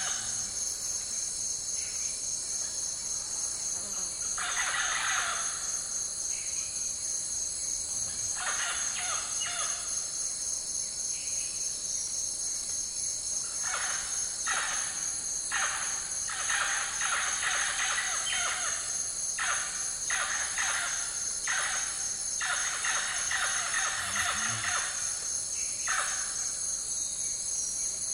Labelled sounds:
Southern Mealy Amazon (Amazona farinosa)